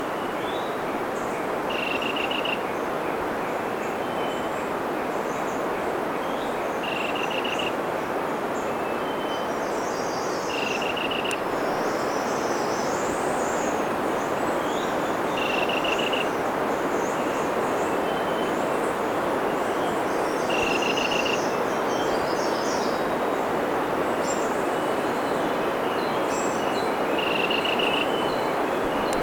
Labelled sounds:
Bronze-green Euphonia (Euphonia mesochrysa)
- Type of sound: song
- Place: El Incienso, Peru
- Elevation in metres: 2000
- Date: 2016-10-07 06:30